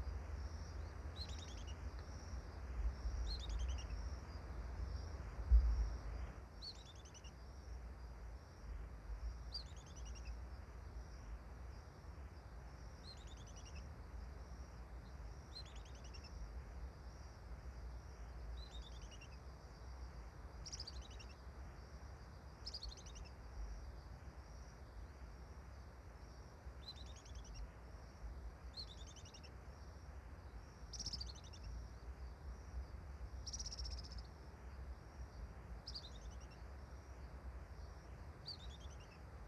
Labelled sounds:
Scaled Antbird (Drymophila squamata)
- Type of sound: call